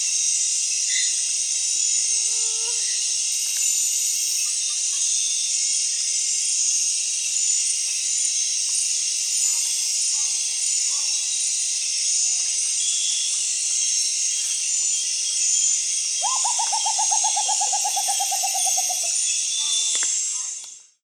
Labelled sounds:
Rufous Potoo (Nyctibius bracteatus)
- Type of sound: song